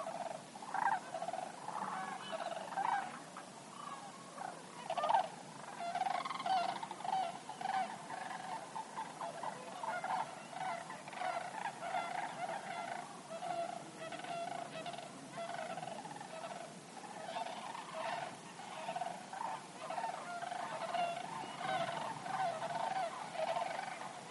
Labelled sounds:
Sandhill Crane (Antigone canadensis)
- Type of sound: call